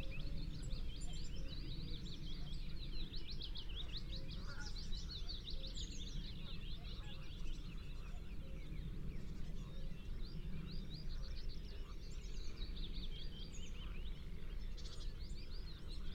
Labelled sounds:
Yellowhammer (Emberiza citrinella)